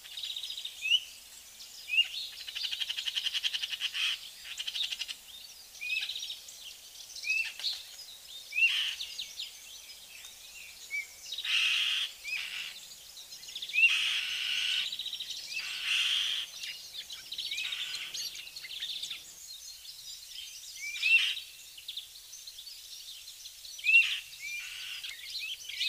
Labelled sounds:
Black-winged Kite (Elanus caeruleus)